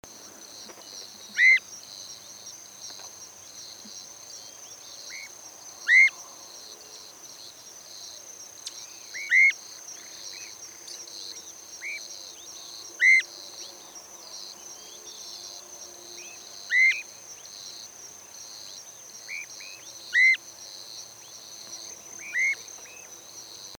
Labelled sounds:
Streamer-tailed Tyrant (Gubernetes yetapa)
- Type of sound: call
- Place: Itirapina, SP, Brazil
- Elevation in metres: 750
- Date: 2002-12-20 06:37